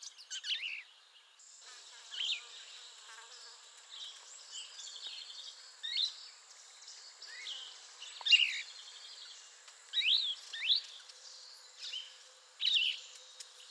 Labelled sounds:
Cassin's Vireo (Vireo cassinii)